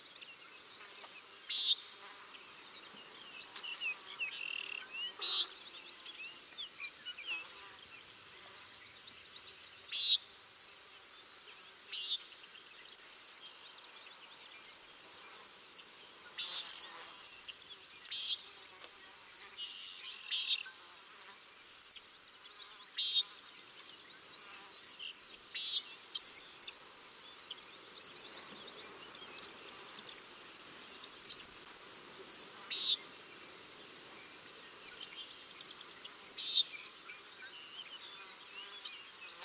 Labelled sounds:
Common Nighthawk (Chordeiles minor)
- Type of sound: song